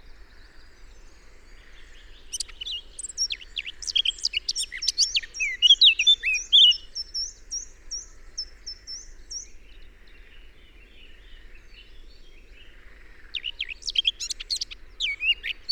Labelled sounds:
Eurasian Blackcap (Sylvia atricapilla)
- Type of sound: song